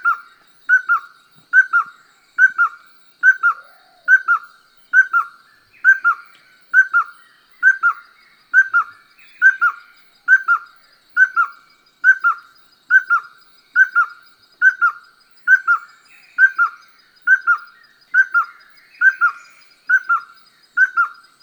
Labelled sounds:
Chestnut-headed Crake (Rufirallus castaneiceps)
- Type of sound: song